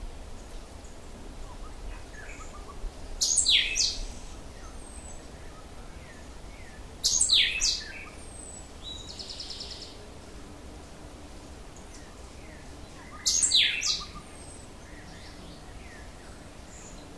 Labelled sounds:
Orange-billed Nightingale-Thrush (Catharus aurantiirostris)
- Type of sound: song